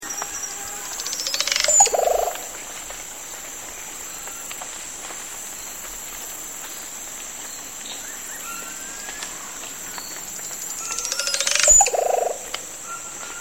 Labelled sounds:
Olive Oropendola (Psarocolius bifasciatus)
- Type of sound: song
- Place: Sajta, Cochabamba, Bolivia
- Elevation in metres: 250
- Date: 1994-11-28 15:00
- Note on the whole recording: Consists of two parts, taped within a few minutes from the same bird. Soft rain